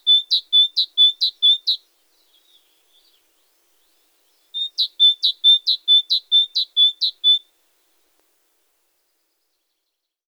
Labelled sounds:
Great Tit (Parus major)
- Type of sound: song